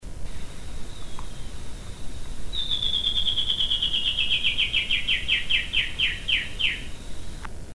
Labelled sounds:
White-bellied Antbird (Myrmeciza longipes)
- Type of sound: song
- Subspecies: boucardi
- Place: Icononzo (carretera a Melgar), Tolima, Colombia
- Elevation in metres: 1500
- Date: 2000-07-27 09:50